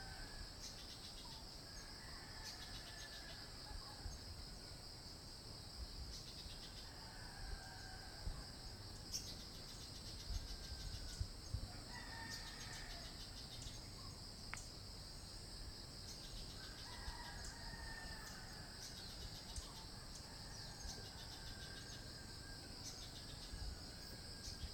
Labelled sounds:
Little Spiderhunter (Arachnothera longirostra)
- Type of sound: alarm call